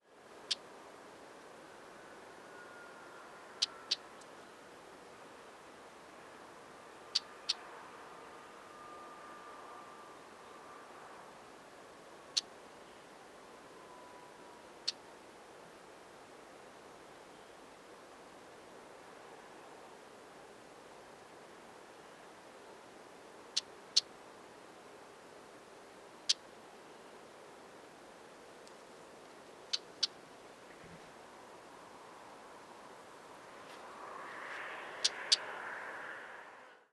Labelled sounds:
Red-backed Shrike (Lanius collurio)
- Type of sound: alarm call
- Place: Aardlapalu, Kastre Rural Municipality, Tartu maakond, Estonia
- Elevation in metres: 30
- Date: 2022-08-08 06:30